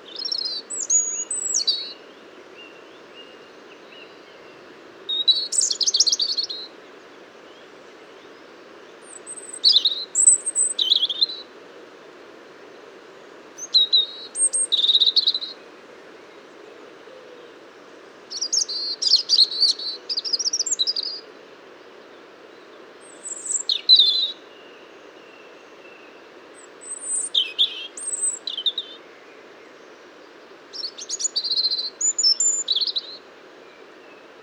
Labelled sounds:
European Robin (Erithacus rubecula)
- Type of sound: song